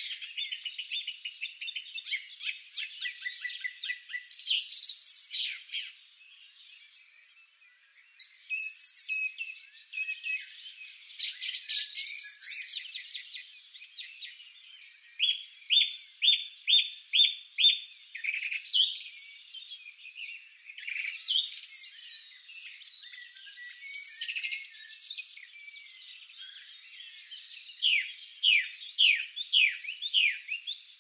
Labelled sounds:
Song Thrush (Turdus philomelos)
- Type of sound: song